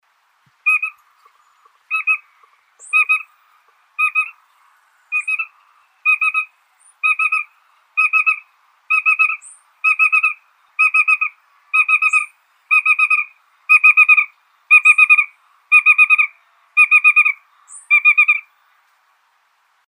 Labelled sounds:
Unicolored Tapaculo (Scytalopus unicolor)
- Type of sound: song
- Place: El Molino, Maranon Valley, Peru
- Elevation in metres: 3400
- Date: 2010-12-18